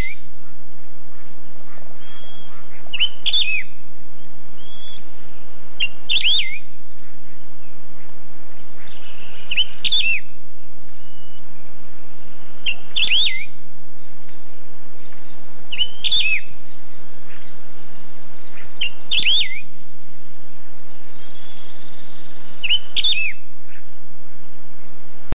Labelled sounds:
Wedge-tailed Grass Finch (Emberizoides herbicola)
- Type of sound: song